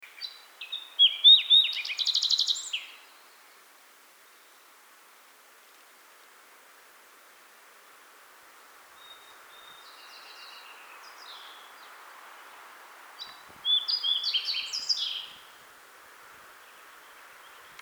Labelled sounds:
Thick-billed Fox Sparrow (Passerella megarhyncha)
- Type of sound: song
- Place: Mt Pinos, Ventura County, California, United States
- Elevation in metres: 2700
- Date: 2015-05-05 16:05